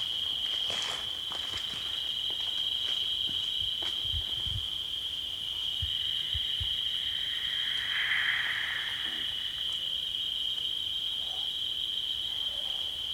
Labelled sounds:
'Santa Marta' Screech-Owl (Megascops sp)
- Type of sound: song